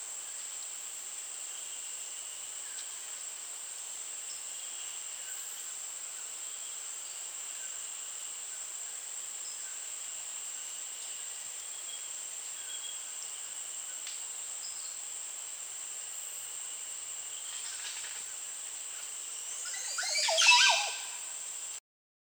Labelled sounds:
Montezuma Oropendola (Psarocolius montezuma)
- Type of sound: song